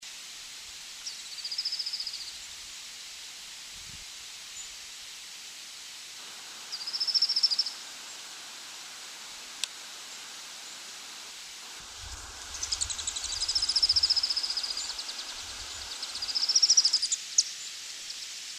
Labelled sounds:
Tawny Tit-Spinetail (Sylviorthorhynchus yanacensis)
- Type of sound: call
- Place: Cerro Negro, San Antonio, Jujuy, Argentina
- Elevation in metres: 3400
- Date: 2009-09-20
- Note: A pair singing while foraging near a stream